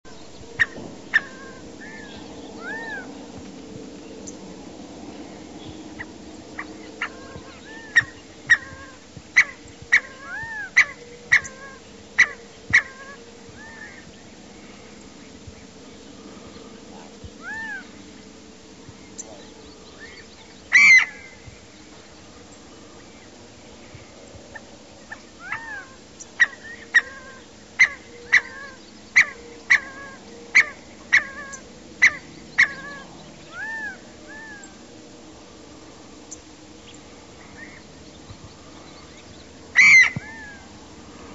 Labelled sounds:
Scaled Quail (Callipepla squamata)
- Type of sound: call
- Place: Willow Tank, Cochise County, Arizona, United States
- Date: 2004-05-05
- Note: Score for male song heard twice in the cut, Two male songs & several rhythmic clucking sequences of calls ket kut